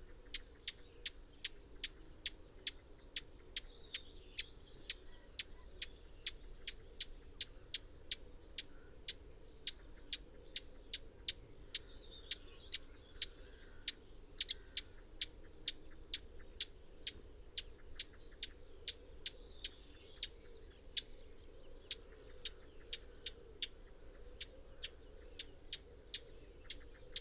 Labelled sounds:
Eurasian Blackcap (Sylvia atricapilla)